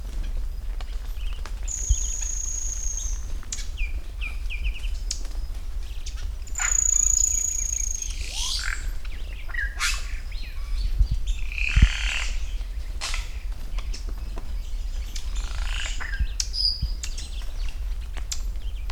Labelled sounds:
White-barred Piculet (Picumnus cirratus)
- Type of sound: song
- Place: Marliéria, Minas Gerais, Brazil
- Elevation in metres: 550
- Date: 2016-07-30 11:00